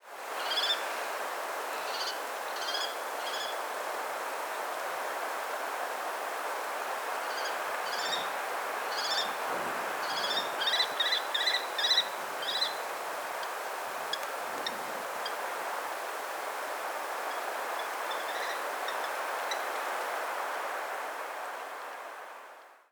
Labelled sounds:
Common Kestrel (Falco tinnunculus)
- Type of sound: alarm call
- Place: Säippäsuo, Utajärvi, Pohjois-Pohjanmaa, Finland
- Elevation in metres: 130
- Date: 2022-05-25 07:20
- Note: Calling from top of a spruce